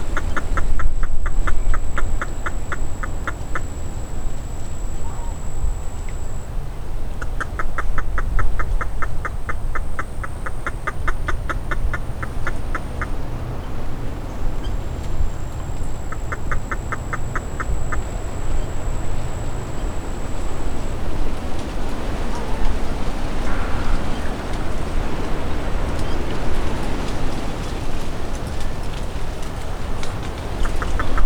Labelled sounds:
Green Heron (Butorides virescens)
- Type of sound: call